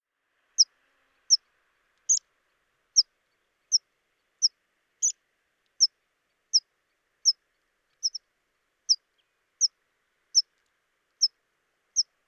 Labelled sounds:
Meadow Pipit (Anthus pratensis)
- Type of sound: alarm call, call, flight call
- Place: Falkvåltjänarna, Storsjö, Härjedalen, Sweden
- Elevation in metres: 900
- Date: 2021-07-17 10:08
- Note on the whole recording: Recorded: General observations: Alpine moor with minor bogs, close to a mountain lake. Pipit calls perched on a stone. Flies off at 0:42. Temperature: 18°C/64.4 °F. Westerly wind, moderate breeze. Recording remarks: The ist-call is commonly referred to as a "flight call". However, in this recording the call was uttered also when the bird was perched. Sound classification and rendering: NatureGuides, 2020, Birds of Western Palearctic, AppStore. Recording equipment: Dodotronic Hi-sound Stereo AOL Parabolic Microphone, Sony PCM-A10 Recorder